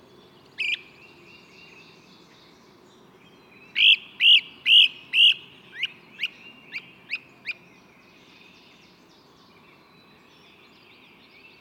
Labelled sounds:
Great Crested Flycatcher (Myiarchus crinitus)
- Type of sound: call